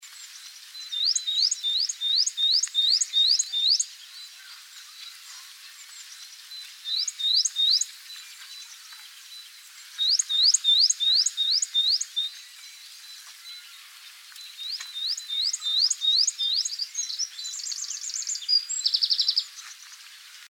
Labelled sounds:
Coal Tit (Periparus ater)
- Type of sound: song
- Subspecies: phaeonotus
- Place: Mastail, Lerik, Ardabil Province, Azerbaijan
- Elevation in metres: 1200
- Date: 2022-03-03 13:00